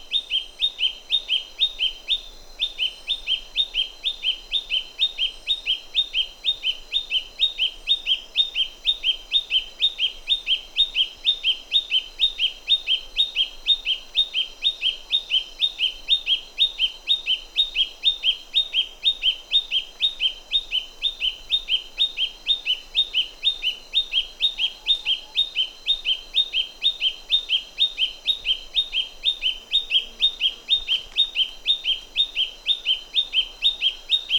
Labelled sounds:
Little Spiderhunter (Arachnothera longirostra)
- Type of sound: song